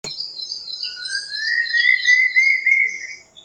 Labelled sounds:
Fork-tailed Drongo-Cuckoo (Surniculus dicruroides)
- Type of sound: alarm call, call
- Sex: female, male
- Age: adult
- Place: Dadra and Nagar Haveli Wildlife Sanctuary, India
- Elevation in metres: 60
- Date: 2022-10-30 08:30